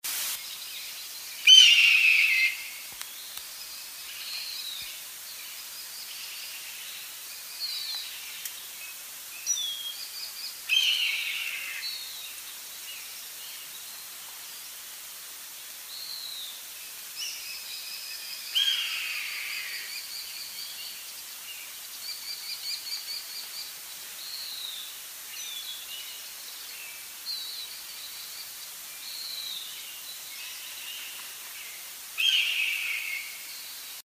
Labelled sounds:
Red-tailed Hawk (Buteo jamaicensis)
- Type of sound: call, flight call
- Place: Rafter 7 Ranch, Lyon County, Nevada, United States
- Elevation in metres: 1500
- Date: 2016-06-28 08:30
- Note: Flying about 50ft above me, getting chased by a Western Kingbird. Amplified and high pass filter with Audacity